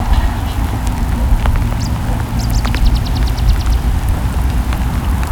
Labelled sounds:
Cetti's Warbler (Cettia cetti)
- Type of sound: song
- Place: Vravrona, Greece
- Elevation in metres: 0
- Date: 2023-04-02 13:13
- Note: Estuarine beach. TIA!